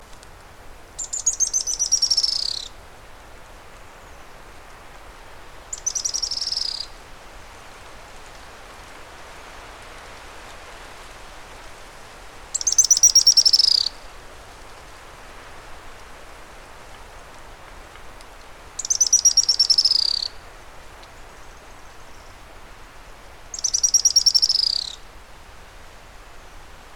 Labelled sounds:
Araucaria Tit-Spinetail (Leptasthenura setaria)
- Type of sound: song
- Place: Aparados da Serra, Rio Grande do Sul, Brazil
- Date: 2005-08-04 12:00
- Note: ID certainty 100%. (Archiv. tape 380 side A track 26 seq. A)